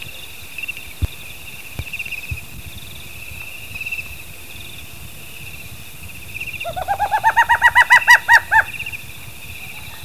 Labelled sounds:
Koepcke's Screech Owl (Megascops koepckeae)
- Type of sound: song